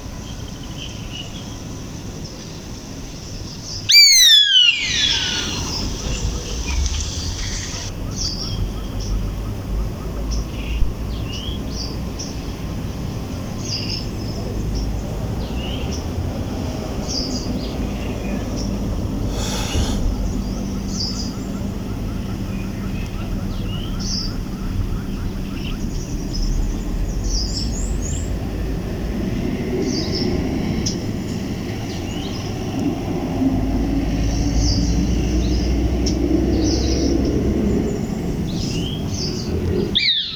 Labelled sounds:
Lizard Buzzard (Kaupifalco monogrammicus)